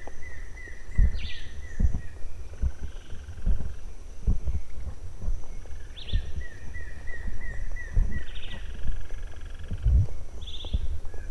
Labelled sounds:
White-bearded Antshrike (Biatas nigropectus)
- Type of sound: song